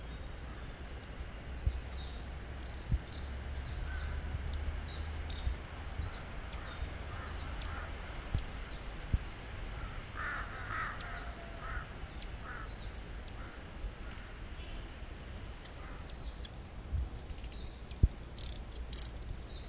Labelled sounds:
Black-throated Bushtit (Aegithalos concinnus)
- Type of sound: call